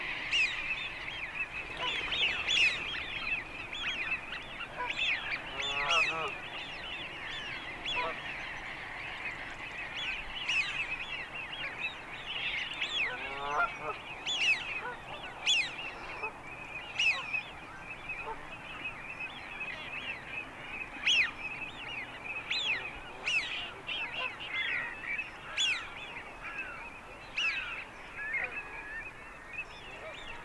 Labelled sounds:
Eurasian Wigeon (Mareca penelope)
- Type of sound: call
- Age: adult
- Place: Exminster, Devon, England, United Kingdom
- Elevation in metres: 0
- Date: 2019-12-25 07:46
- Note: Recorded on a beautiful, clear morning on flooded pasture at RSPB Exminster Marshes. Recorded with an Olympus LS-12 and Sennheiser ME66 handheld. EQ below adjusted below 2000 Hz to reduce road noise